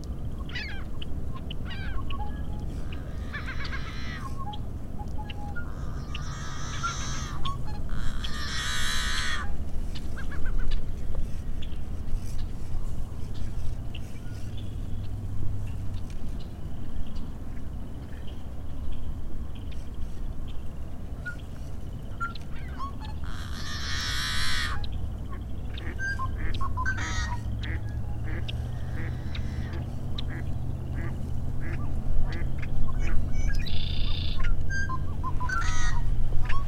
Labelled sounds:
Yellow-headed Blackbird (Xanthocephalus xanthocephalus)
- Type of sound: song